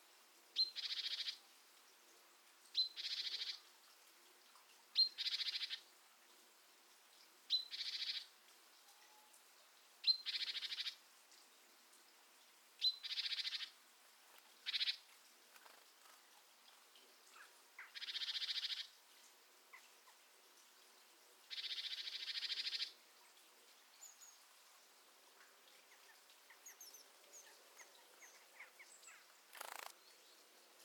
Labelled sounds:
Great Tit (Parus major)
- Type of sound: alarm call, call
- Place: Underhill Farm, Peak National Park, Staffordshire, England, United Kingdom
- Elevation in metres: 340
- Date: 2017-11-01 11:00